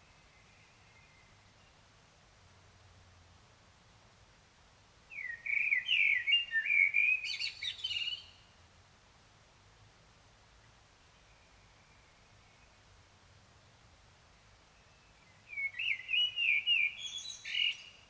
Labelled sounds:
Common Blackbird (Turdus merula)
- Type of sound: song